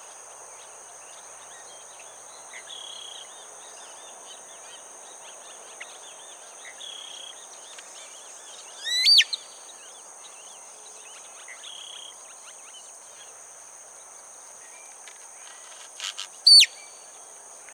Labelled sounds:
Great-tailed Grackle (Quiscalus mexicanus)
- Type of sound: call